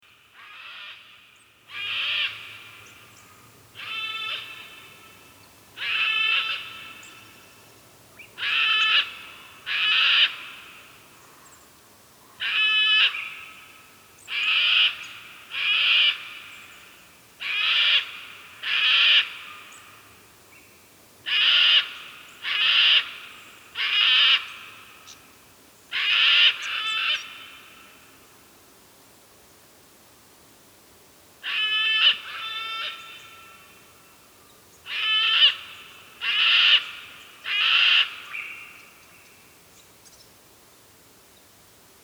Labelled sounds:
Sulphur-crested Cockatoo (Cacatua galerita)
- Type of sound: call
- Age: adult
- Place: North Motton, Central Coast Council, Tasmania, Australia
- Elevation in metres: 120
- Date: 2020-06-07 10:00